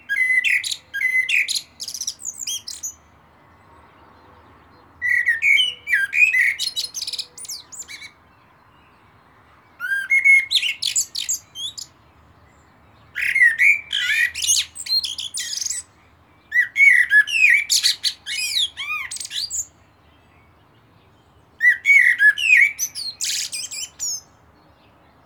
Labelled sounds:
Common Blackbird (Turdus merula)
- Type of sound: song